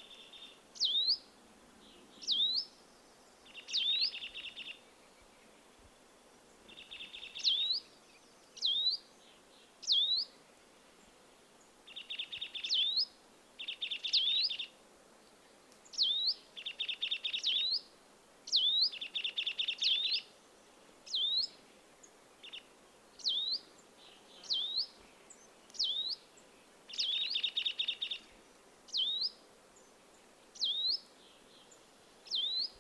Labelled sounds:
Hutton's Vireo (Vireo huttoni)
- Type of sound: song